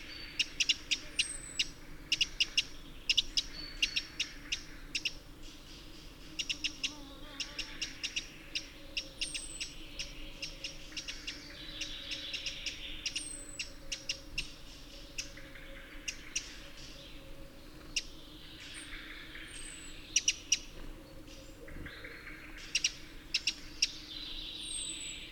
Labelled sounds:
Eurasian Wren (Troglodytes troglodytes)
- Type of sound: alarm call